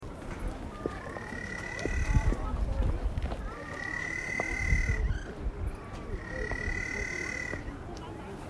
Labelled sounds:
Little Penguin (Eudyptula minor)
- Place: Penguin Parade (near Summerlands), Bass Coast Shire, Victoria, Australia
- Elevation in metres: 10
- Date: 2022-03-13 20:30
- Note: Two birds calling when returning to their burrow at the Penguin Parade